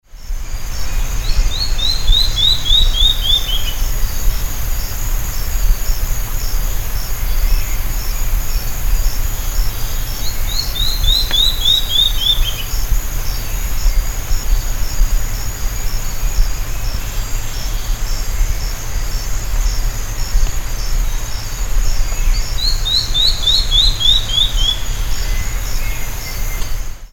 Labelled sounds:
Dusky Leaftosser (Sclerurus obscurior)
- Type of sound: song
- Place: near Santa Rosa, Madre de Dios, Peru
- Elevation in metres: 350
- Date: 2008-03-25 6:40